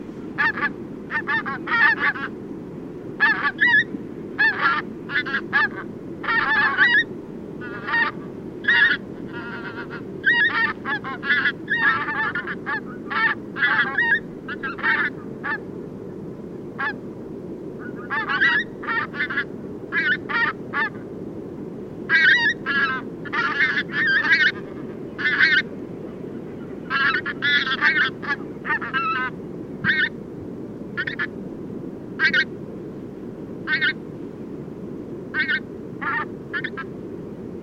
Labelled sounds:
Pink-footed Goose (Anser brachyrhynchus)
- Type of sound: call, flight call
- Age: adult
- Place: Zackenberg Research Station, Greenland, Denmark
- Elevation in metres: 30
- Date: 2018-07-01 13:45